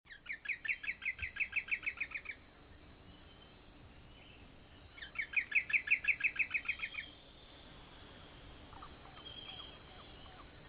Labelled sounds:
Dusky Antbird (Cercomacroides tyrannina)